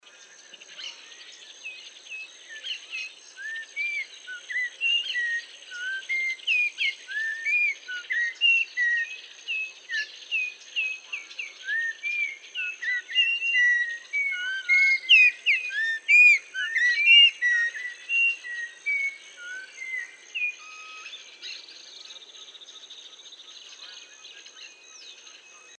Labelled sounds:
Spot-breasted Oriole (Icterus pectoralis)
- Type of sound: song
- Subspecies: pectoralis
- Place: nr Puerto Arista, Chiapas, Mexico
- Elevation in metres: 10
- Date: 2015-03-30 06:54
- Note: very close to subspecies boundary with guttulatus; singing from the top of a tree in a hedgerow in pastures (one of them; evidently two birds)